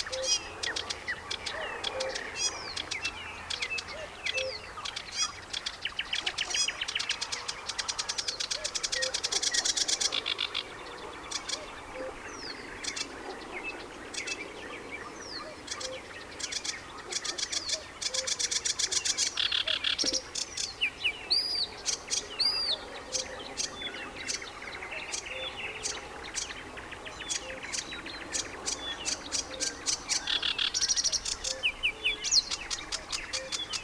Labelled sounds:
Sedge Warbler (Acrocephalus schoenobaenus)
- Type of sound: song